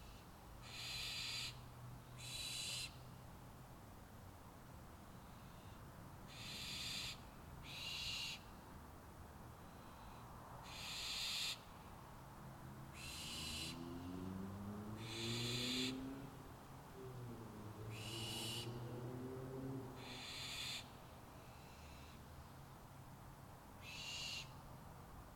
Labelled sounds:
Western Barn Owl (Tyto alba)